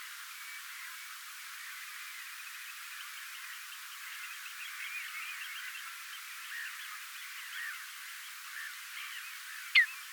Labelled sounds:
Common Redshank (Tringa totanus)
- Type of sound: call